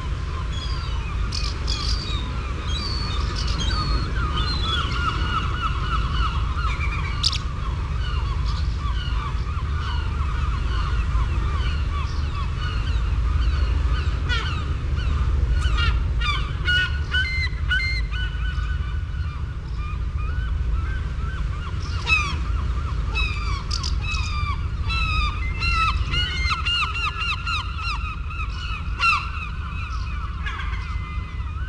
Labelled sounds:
Common House Martin (Delichon urbicum)